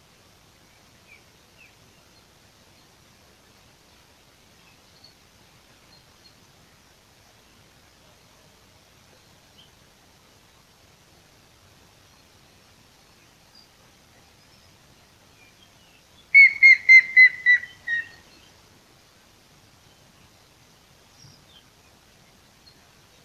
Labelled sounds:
Grey-headed Woodpecker (Picus canus)